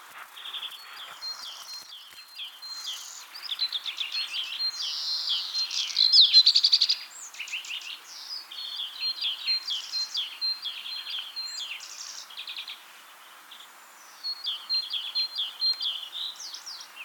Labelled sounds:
Black Redstart (Phoenicurus ochruros)
- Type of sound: song